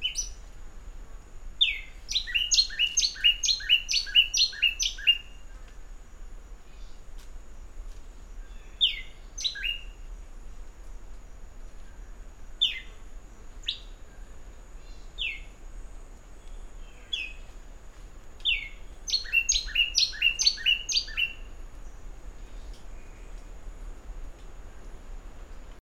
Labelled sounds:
Riverside Wren (Cantorchilus semibadius)
- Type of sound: song